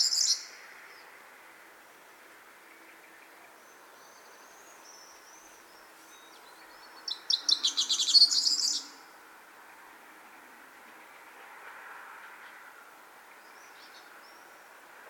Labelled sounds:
Corn Bunting (Emberiza calandra)
- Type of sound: song